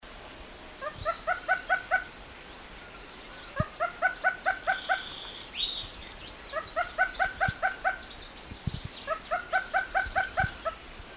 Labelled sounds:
Utcubamba Tapaculo (Scytalopus intermedius)
- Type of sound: call, song, call/song (after playback)
- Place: Las Palmas, Peru
- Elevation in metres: 2800
- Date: 2008-09-21 06:00